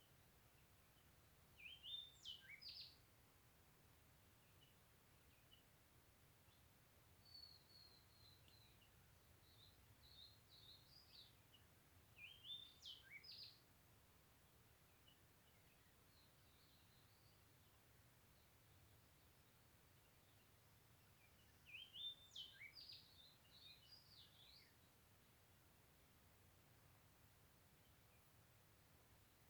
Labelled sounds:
Happy Wren (Pheugopedius felix)
- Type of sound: song